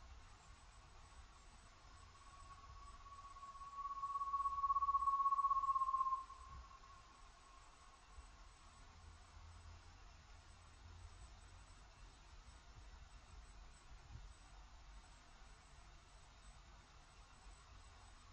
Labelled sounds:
Buff-fronted Owl (Aegolius harrisii)
- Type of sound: call